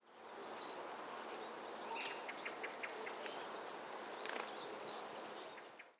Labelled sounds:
Dunnock (Prunella modularis)
- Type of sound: call
- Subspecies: obscura
- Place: Naharkhoran trail, Gorgan, Golestan Province, Iran
- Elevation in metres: 650
- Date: 2019-11-22 10:30
- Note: Same bird as XC512735, XC512728 and XC512734. High-pass filtered (1000Hz, 6dB)